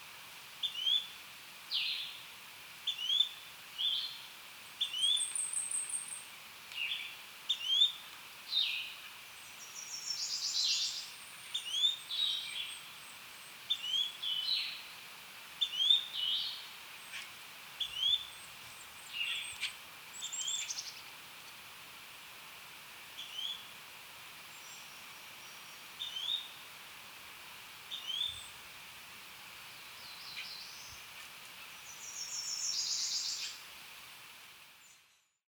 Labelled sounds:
Yellow-bellied Flycatcher (Empidonax flaviventris)
- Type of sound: call